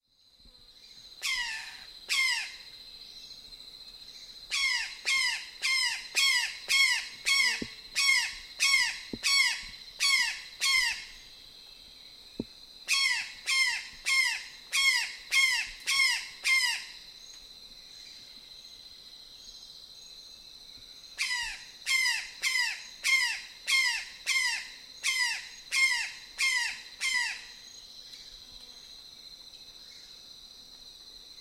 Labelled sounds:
Brown Jay (Psilorhinus morio)
- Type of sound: call
- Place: Estacion Biologica Las Guacamayas, Guatemala
- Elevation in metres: 60
- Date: 2018-07-29 06:00
- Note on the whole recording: Several birds calling from trail behind Biological Station